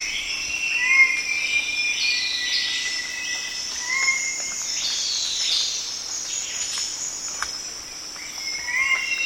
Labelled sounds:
Dark-throated Oriole (Oriolus xanthonotus)
- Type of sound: call
- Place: Tabin Wildlife Preserve, Lahad Datu, Sabah, Malaysia
- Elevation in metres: 280
- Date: 2013-08-24 10:00